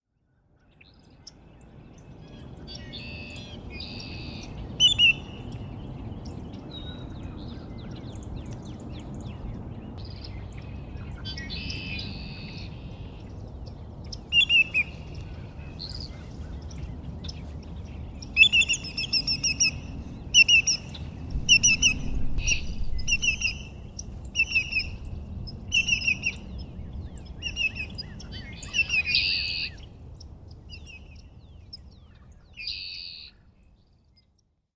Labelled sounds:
Greater Yellowlegs (Tringa melanoleuca)
- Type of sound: flight call
- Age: adult
- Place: Skidaway Island, Chatham County, GA USA, United States
- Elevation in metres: 0
- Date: 2020-02-02 08:00
- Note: Regularly in retention pond which periodically received dredge spoils from brackish river. Observation of these birds of these birds on multiple occasions with the opportunity to hear them interact with one another and compare them to nearby Killdeer (Charadrius vociferus) as an aid to relative size for determining whether they were Greater or Lesser. They were clearly larger than the Killdeer, which is about the same size as Lesser Yellowlegs. This file was originally posted as Lesser Yellowlegs. After further review of an image of one of the six birds regularly in this location I am revising this file to be Greater Yellowlegs. The bill is longer than the head and shows a slight tendency to curve upwards. The flight call also is more appropriate